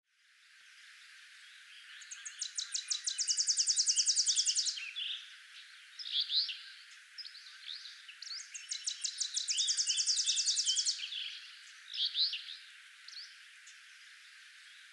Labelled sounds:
Tennessee Warbler (Leiothlypis peregrina)
- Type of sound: song
- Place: Canoe Reach, Kinbasket Lake, British Columbia, Canada
- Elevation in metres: 750
- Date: 2014-06-04 07:15